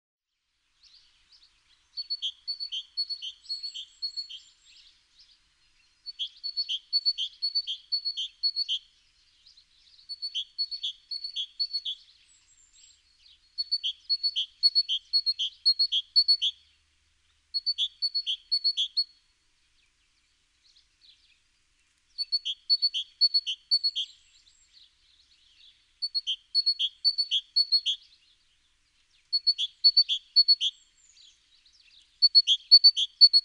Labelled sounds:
Great Tit (Parus major)
- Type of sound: song
- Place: Treignes, Namur, Belgium
- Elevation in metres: 280
- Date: 2022-01-24 13:00